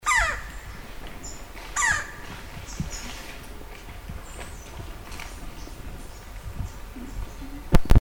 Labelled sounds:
Powerful Woodpecker (Campephilus pollens)
- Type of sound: song
- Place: Parque Natural Tatama, Colombia
- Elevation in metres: 2500
- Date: 2013-03-25 08:00